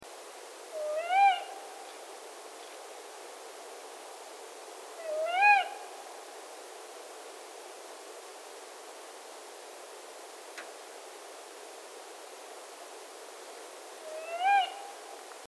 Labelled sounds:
Boreal Owl (Aegolius funereus)
- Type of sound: alarm call
- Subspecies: richardsoni
- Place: Grand Mesa, Mesa Co., Colorado, United States
- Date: 2007-04-13 23:55
- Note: spontaneously given alarm call